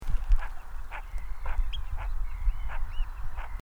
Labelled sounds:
Red-breasted Merganser (Mergus serrator)
- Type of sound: flight call
- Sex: female
- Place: Scalloway, Shetland Islands, Scotland, United Kingdom
- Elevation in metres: 20
- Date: 2021-06-19 06:00
- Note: Wingbeats then series of calls from female flying over loch